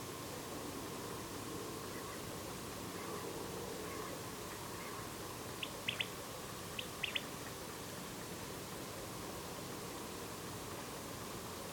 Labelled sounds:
Common Quail (Coturnix coturnix)
- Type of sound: call, flight call, nocturnal flight call
- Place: Great Britain (near Meppershall), Central Bedfordshire, England, United Kingdom
- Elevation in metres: 70
- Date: 2022-05-16 02:13
- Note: Recorder runs all night in garden in semi-rural Bedfordshire. This was just after a sustained period of light rain